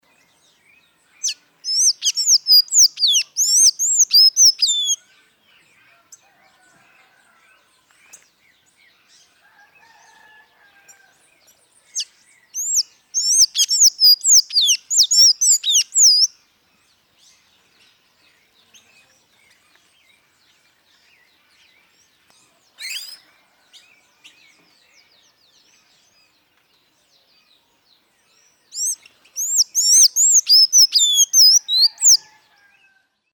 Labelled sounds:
Sayaca Tanager (Thraupis sayaca)
- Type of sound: call, song
- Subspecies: sayaca
- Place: Tiradentes, MG, Brazil
- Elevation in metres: 900
- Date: 2003-09-14 07:13